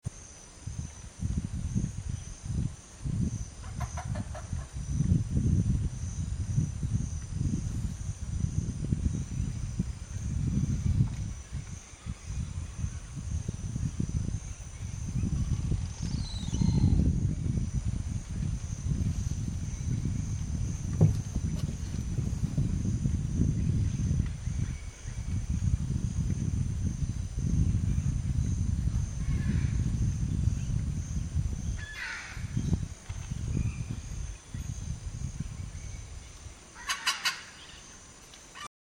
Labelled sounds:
Red-throated Caracara (Ibycter americanus)
- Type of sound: call
- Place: Cano Abujene - Delta Amacuro, Venezuela
- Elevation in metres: 20
- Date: 2013-08-11 17:00